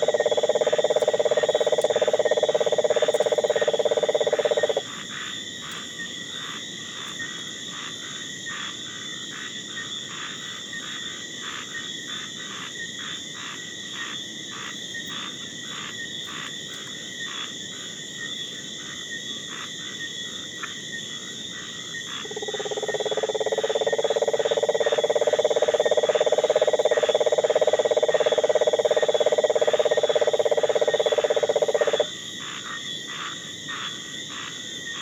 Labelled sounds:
Marine Toad (Rhinella marina)
- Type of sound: advertisement call